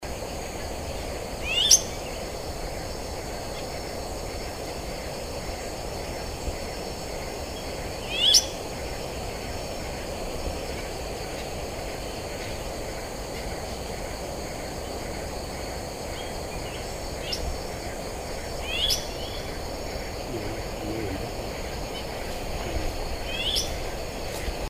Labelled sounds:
Olive Bulbul (Iole viridescens)
- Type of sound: call
- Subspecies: cinnamomeoventris
- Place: Namtok Yong National Park, Tambon Lan Saka, Amphoe Lan Saka, Chang Wat Nakhon Si Thammarat, Thailand
- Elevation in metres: 60
- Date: 2013-02-02 16:30